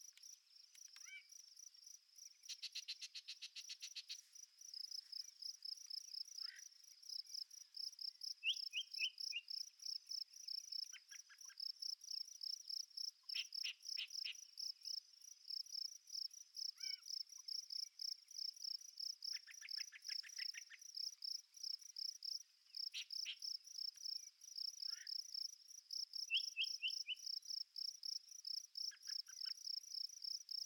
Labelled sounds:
Yellow-breasted Chat (Icteria virens)
- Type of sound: song